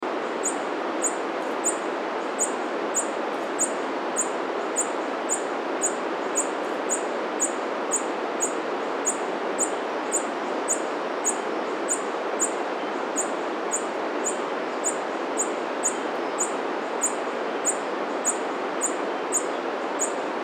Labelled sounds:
Geoffroy's Daggerbill (Schistes geoffroyi)
- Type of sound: song
- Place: Above San Antonio, Satipo, Junín, Peru
- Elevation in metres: 1500
- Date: 2013-10-04 06:44
- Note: Brilliant, at last! This is a slightly slower song than my other recording (XC152844). Two, three birds lekking. Highpass 250Hz, volume up